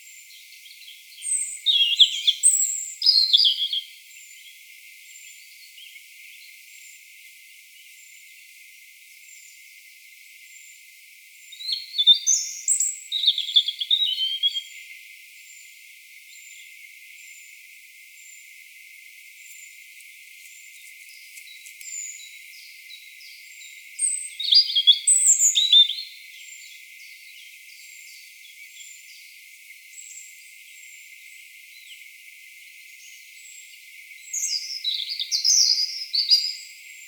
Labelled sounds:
European Robin (Erithacus rubecula)
- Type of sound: song